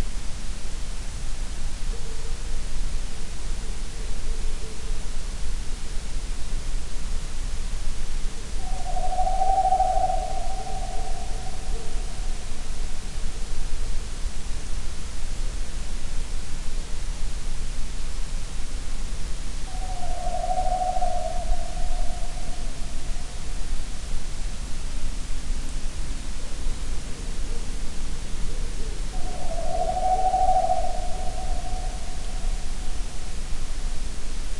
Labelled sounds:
Tawny Owl (Strix aluco)